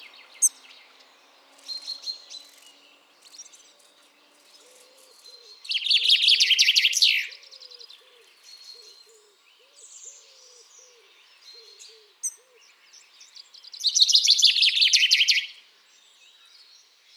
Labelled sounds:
Common Chaffinch (Fringilla coelebs)
- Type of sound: alarm call, call, song
- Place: Włodawa (near Wlodawa), włodawski, lubelskie, Poland
- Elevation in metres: 160
- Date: 2019-03-23 07:00